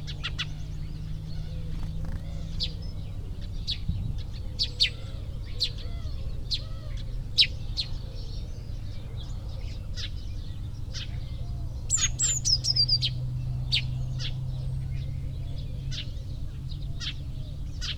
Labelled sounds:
Eurasian Tree Sparrow (Passer montanus)
- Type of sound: call